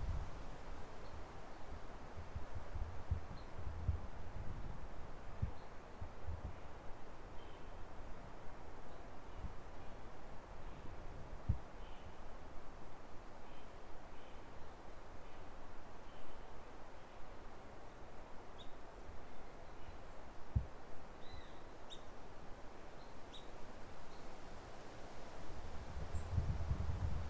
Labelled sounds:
Hammond's Flycatcher (Empidonax hammondii)
- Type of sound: call